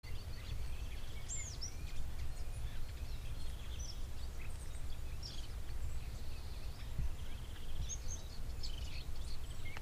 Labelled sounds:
European Crested Tit (Lophophanes cristatus)
- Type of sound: call
- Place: lora del río, sevilla, andalucía, Spain
- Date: 2014-03-22